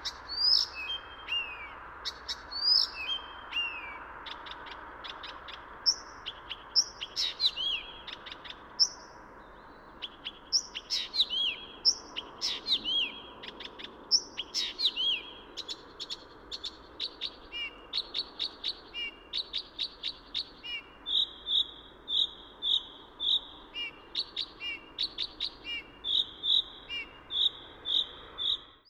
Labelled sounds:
Blyth's Reed Warbler (Acrocephalus dumetorum)
- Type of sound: song